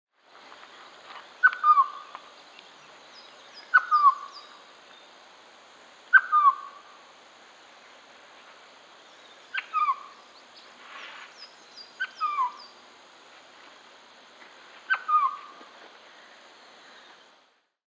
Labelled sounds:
New Guinea Friarbird (Philemon novaeguineae)
- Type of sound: call
- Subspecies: novaeguineae
- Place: Tabubil, Western Province, Papua New Guinea
- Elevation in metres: 400
- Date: 2013-02-08 09:15
- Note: Along the road south of Tabubil